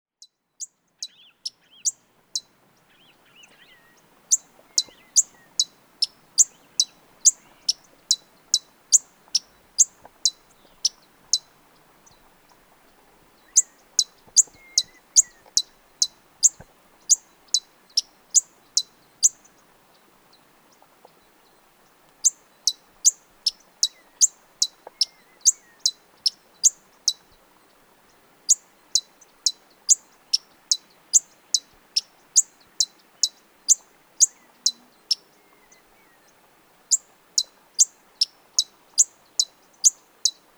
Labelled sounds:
White-vented Violetear (Colibri serrirostris)
- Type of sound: canto
- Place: PARNA da Canastra - Parte alta, Sao Roque de Minas-MG, Minas Gerais, Brazil
- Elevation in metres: 1400
- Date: 2017-07-21 17:40
- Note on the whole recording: remarks:Macho adulto; perch-height:2.5m; habitat:Cerrado de altitude; recorder:Sony PCM-M10; microphone:Sennheiser ME-066; volume setting:5.; weather:Ensolarado